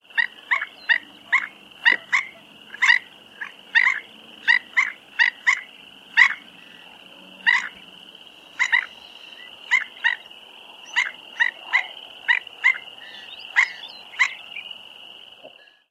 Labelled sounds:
Black-necked Stilt (Himantopus mexicanus)
- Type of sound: call
- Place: Benson, Cache County, Utah, United States
- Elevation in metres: 1300
- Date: 2014-04-10 20:25
- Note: Alarm calls? Coming from a pair of birds of unknown sex, perhaps a mated pair. eBird checklist